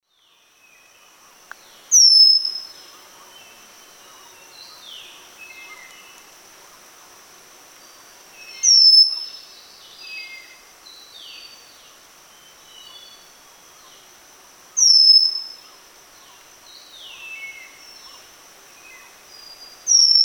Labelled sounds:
White-crowned Forktail (Enicurus leschenaulti)
- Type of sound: call
- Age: juvenile
- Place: Doi Pha Tang, Doi Inthanon National Park, Thailand
- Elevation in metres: 1500
- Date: 2014-07-10 16:00
- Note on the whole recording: Juvenile standing in centre of road calling